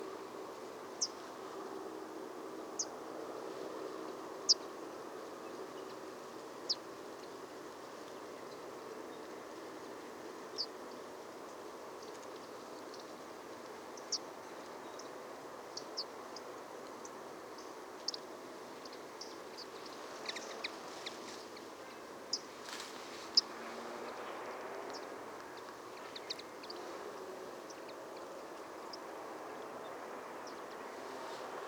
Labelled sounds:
Yellowhammer (Emberiza citrinella)
- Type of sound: buzz call in flight, flight call
- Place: Aerodrome of Toussus-le-Noble (near Toussus-le-Noble), Yvelines, Île-de-France, France
- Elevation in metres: 150
- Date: 2020-09-18 08:00